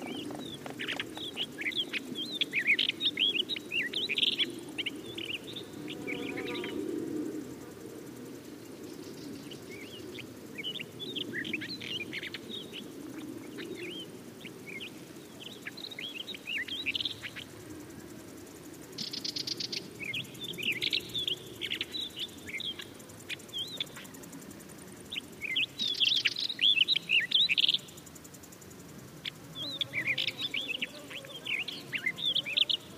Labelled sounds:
Black Wheatear (Oenanthe leucura)
- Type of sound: song